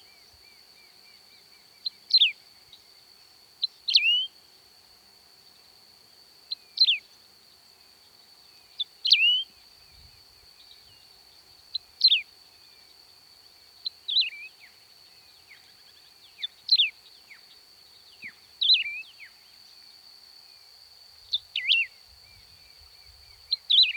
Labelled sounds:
Wedge-tailed Grass Finch (Emberizoides herbicola)
- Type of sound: song